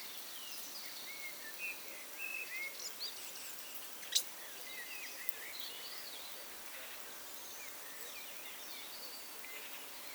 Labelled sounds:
Savi's Warbler (Locustella luscinioides)